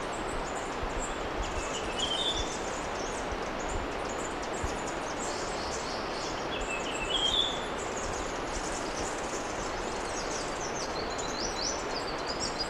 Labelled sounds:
Golden-fronted Whitestart (Myioborus ornatus)
- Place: Parque Regional Ucumarí, Colombia
- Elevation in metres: 2250
- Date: 2001-07-16